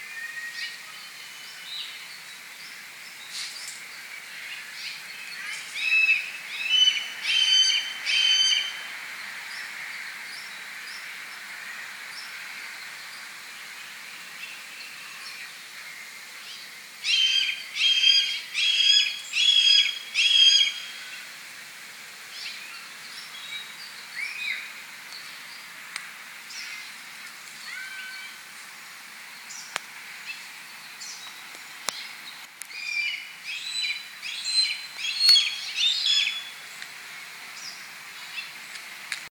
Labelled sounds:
Red-tailed Hawk (Buteo jamaicensis)
- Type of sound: begging call